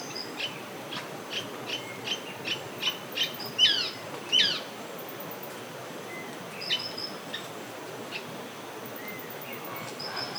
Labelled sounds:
Ochre-bellied Flycatcher (Mionectes oleagineus)
- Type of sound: call